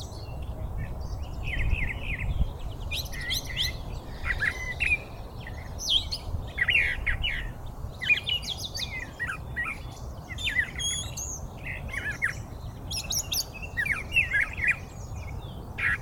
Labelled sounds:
Brown Thrasher (Toxostoma rufum)
- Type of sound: song